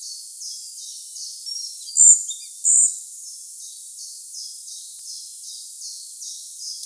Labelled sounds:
Collared Flycatcher (Ficedula albicollis)
- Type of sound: call, very high-pitched calls
- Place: Zommange, Moselle, Grand Est, France
- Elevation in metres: 240
- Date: 2017-06-04 17:00